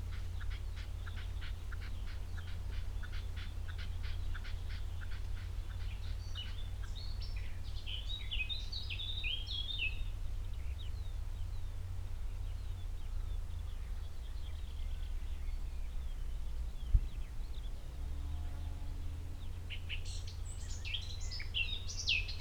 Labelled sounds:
Eurasian Blackcap (Sylvia atricapilla)
- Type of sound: song